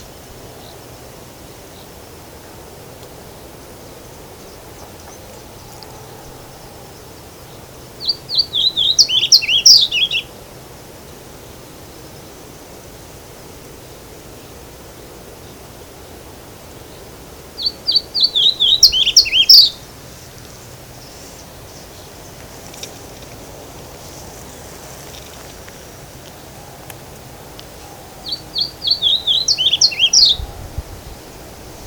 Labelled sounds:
Southern Yellowthroat (Geothlypis velata)
- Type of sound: song